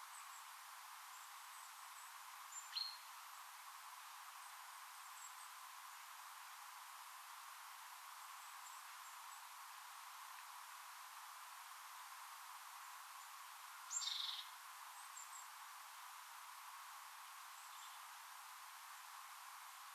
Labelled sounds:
Eurasian Blue Tit (Cyanistes caeruleus)
- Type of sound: alarm